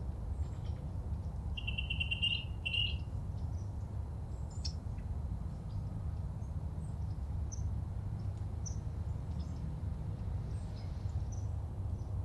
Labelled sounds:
Virginia Rail (Rallus limicola)
- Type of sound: call